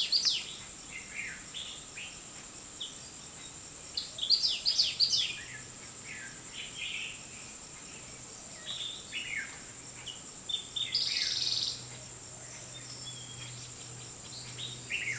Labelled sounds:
Grey-crowned Warbler (Phylloscopus tephrocephalus)